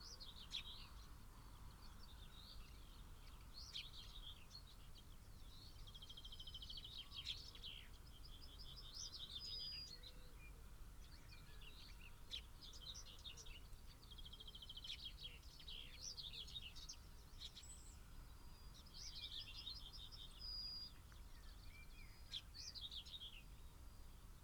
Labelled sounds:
Common Whitethroat (Curruca communis)
- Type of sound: song